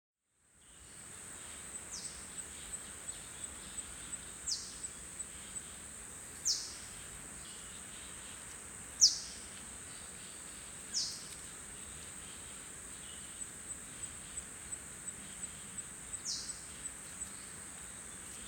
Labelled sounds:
Mistletoebird (Dicaeum hirundinaceum)
- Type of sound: call, song
- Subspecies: hirundinaceum
- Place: Russell River NP, Queensland, Australia
- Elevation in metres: 10
- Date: 2020-01-21 08:00